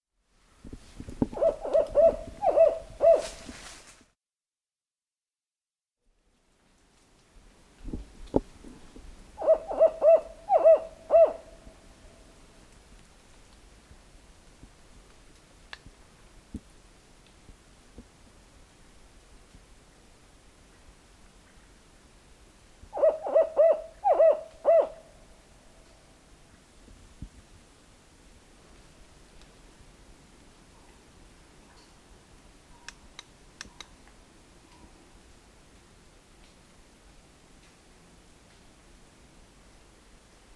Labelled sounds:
Fulvous Owl (Strix fulvescens)
- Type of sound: call
- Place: Los Tarrales Patulul, Suchitepequez, Guatemala
- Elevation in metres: 2000
- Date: 2018-07-24 04:00